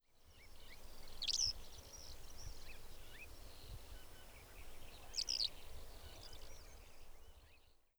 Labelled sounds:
Eurasian Skylark (Alauda arvensis)
- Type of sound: call, subsong
- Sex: male
- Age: adult
- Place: Tierra de Alba (near Losilla), Zamora, Castile and León, Spain
- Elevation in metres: 750
- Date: 2023-03-22 09:11